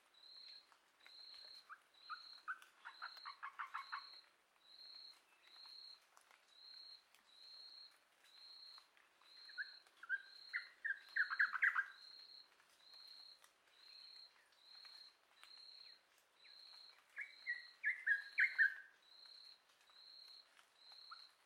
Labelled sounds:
Western Nicator (Nicator chloris)
- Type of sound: song